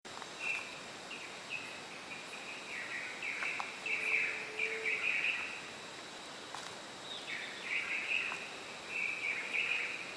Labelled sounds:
Brown Tinamou (Crypturellus obsoletus)
- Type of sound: call, song
- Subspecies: obsoletus
- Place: Brazil Viçosa, Minas Gerais, Brazil
- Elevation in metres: 800
- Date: 2012-09-07 08:00